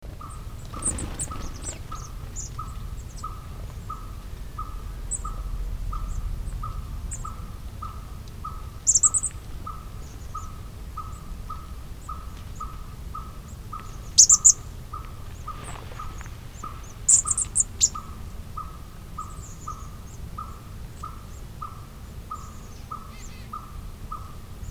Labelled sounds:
Chestnut-backed Chickadee (Poecile rufescens)
- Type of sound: Wing noise, call
- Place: Larch Mountain, Multnomah County, Oregon, United States
- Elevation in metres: 1000
- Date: 2020-08-27 11:01